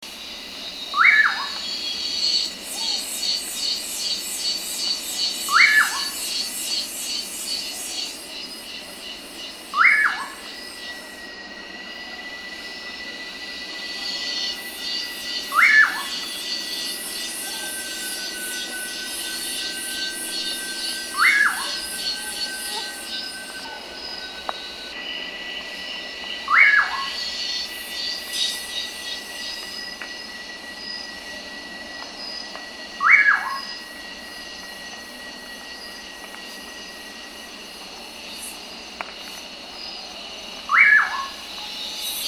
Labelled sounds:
Pauraque (Nyctidromus albicollis)
- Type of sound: song
- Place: RPPN Estação Veracel, Porto Seguro, Bahia, Brazil
- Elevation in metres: 90
- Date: 2017-03-30 19:30
- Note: FCF2042 - Fonoteca Casa da Floresta